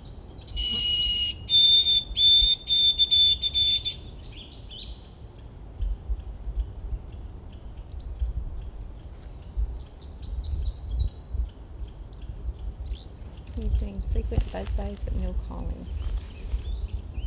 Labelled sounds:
White-throated Sparrow (Zonotrichia albicollis)
- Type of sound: song